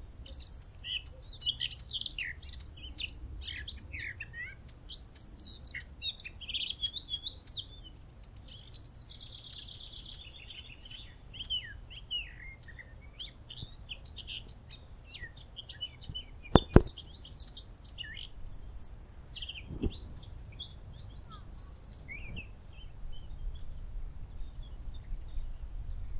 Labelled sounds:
Garden Warbler (Sylvia borin)
- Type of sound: song